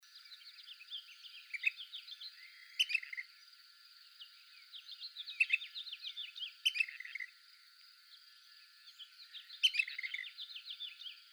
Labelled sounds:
Ash-throated Flycatcher (Myiarchus cinerascens)
- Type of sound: dawn song
- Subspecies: cinerascens
- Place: Portal, Arizona, United States
- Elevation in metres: 1400
- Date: 2012-07-03 04:43
- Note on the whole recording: bad powerline feedback filtered